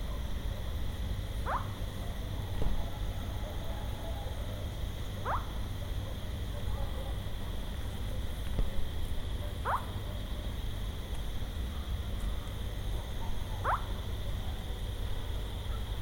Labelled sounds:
Indian Scops Owl (Otus bakkamoena)